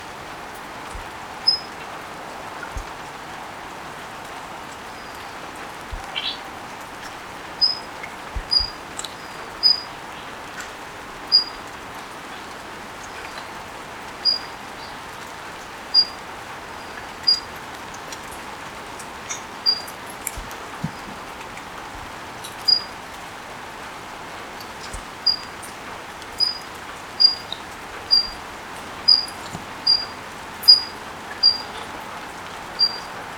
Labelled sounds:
Sakhalin Leaf Warbler (Phylloscopus borealoides)
- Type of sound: call
- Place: Bangkok, Krung Thep Maha Nakhon, Thailand
- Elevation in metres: 0
- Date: 2021-10-17 09:30